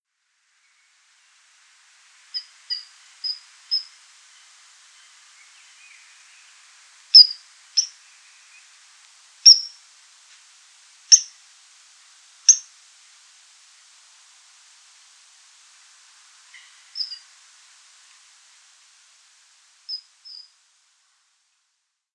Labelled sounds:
Eurasian Coot (Fulica atra)
- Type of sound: flight call, nocturnal flight call
- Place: Arnhem, Arnhem, Gelderland, Netherlands
- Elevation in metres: 10
- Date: 2019-04-03 04:47